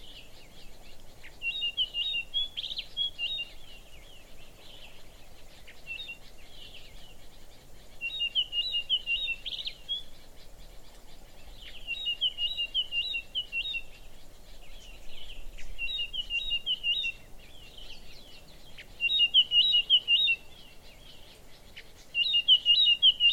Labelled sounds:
White-browed Scrub Robin (Cercotrichas leucophrys)
- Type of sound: song